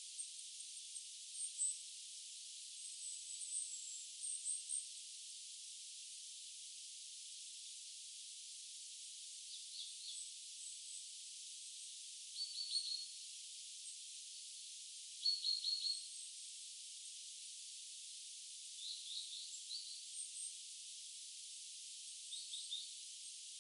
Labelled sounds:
Goldcrest (Regulus regulus)
- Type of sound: call